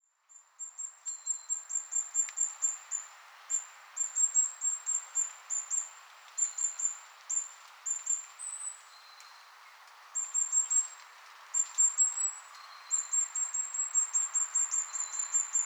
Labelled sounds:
Common Firecrest (Regulus ignicapilla)
- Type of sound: call
- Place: Galez, Hautes-Pyrénées, Occitanie, Barran, France
- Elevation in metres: 460
- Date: 2023-08-13 12:17